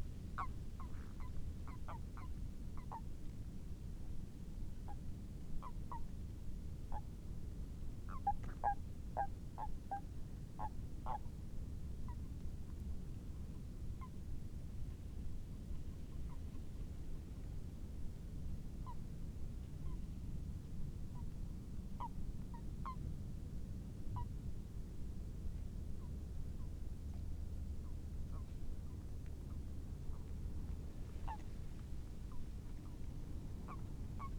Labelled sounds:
Common Toad (Bufo bufo)
- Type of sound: advertisement call